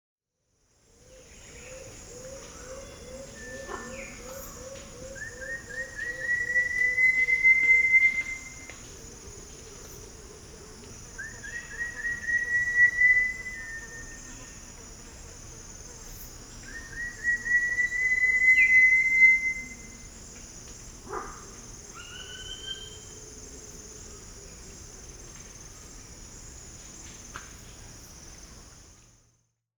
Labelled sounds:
Shining Flycatcher (Myiagra alecto)
- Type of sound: song
- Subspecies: chalybeocephala
- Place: near Marandan Weser, Batanta, Indonesia
- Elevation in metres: 30
- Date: 2019-08-23 08:30